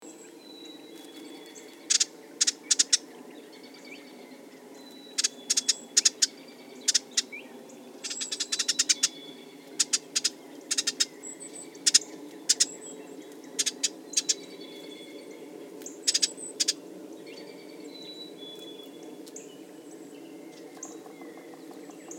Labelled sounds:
Ruby-crowned Kinglet (Corthylio calendula)
- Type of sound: call
- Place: Miesville Ravine Park Reserve, Goodhue County, Minnesota, United States
- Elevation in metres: 220
- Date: 2014-04-18 07:00
- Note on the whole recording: Calls from a bird foraging in streamside brush (still leafless). Recorded with homemade parabolic reflector and Sony PCM-M10